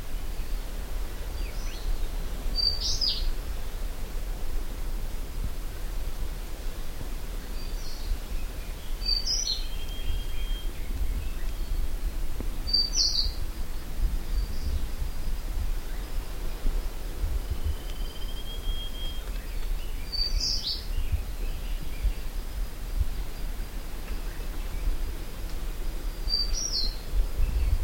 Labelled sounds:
Chinese Shortwing (Brachypteryx sinensis)
- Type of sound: call